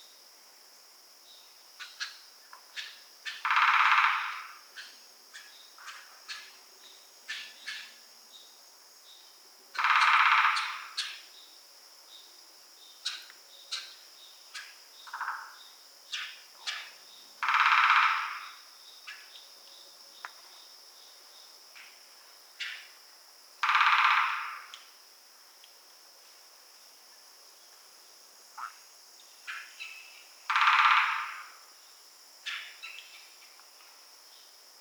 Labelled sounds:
Red-bellied Woodpecker (Melanerpes carolinus)